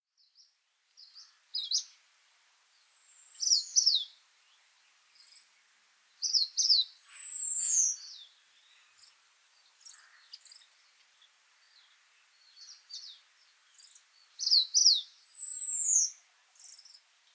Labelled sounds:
Hume's Leaf Warbler (Phylloscopus humei)
- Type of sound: call, song
- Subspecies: humei
- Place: Sorbulak lake, Almaty province, Kazakhstan
- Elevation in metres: 750
- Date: 2014-05-14 09:30